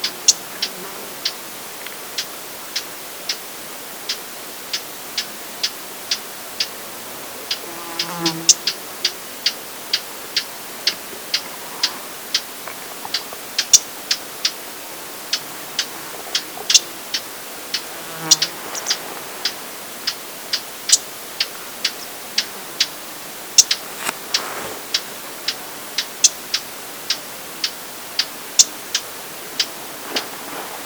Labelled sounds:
Mourning Warbler (Geothlypis philadelphia)